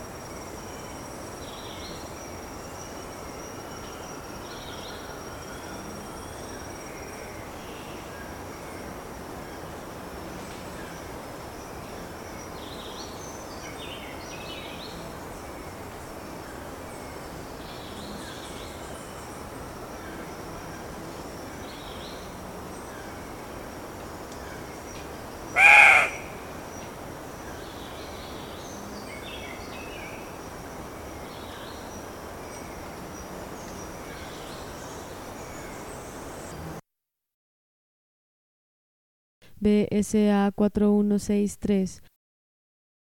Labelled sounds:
Andean Cock-of-the-rock (Rupicola peruvianus)